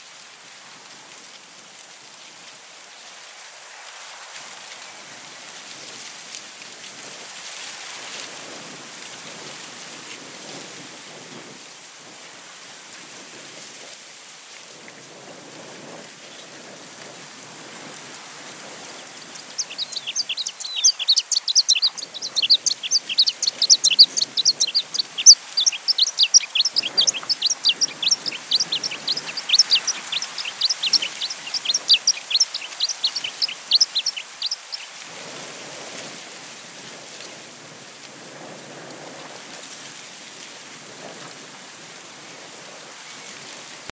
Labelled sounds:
Long-tailed Reed Finch (Donacospiza albifrons)